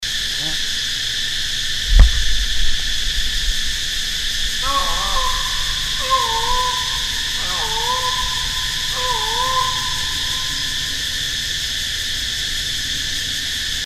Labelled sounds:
Green Peafowl (Pavo muticus)
- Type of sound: call
- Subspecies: imperator
- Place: Seima Biodiversity Conservation Area forest clearing along road (Km157), Cambodia
- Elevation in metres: 250
- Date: 2012-03-18 19:05
- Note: Calling from roost site (c Km157 along road) every 5 or so minutes after dark. Same bird (or at least same position as) as XC100436